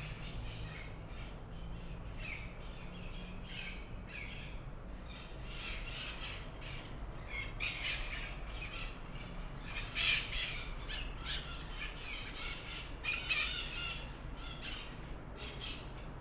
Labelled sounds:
Mitred Parakeet (Psittacara mitratus)